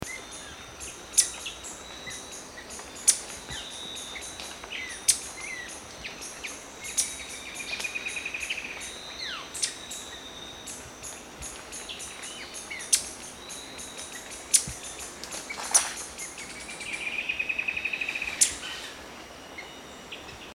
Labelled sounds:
Green-and-gold Tanager (Tangara schrankii)
- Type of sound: call
- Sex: female, male
- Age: adult
- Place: Rio Javarí, AM. Reserva Natural Palmarí, Brazil
- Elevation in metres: 80
- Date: 2020-09-20 10:00